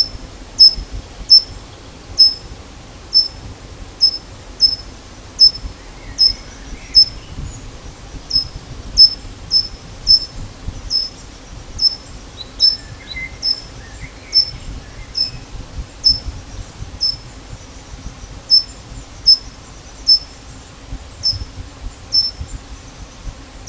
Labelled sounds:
Short-toed Treecreeper (Certhia brachydactyla)
- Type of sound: call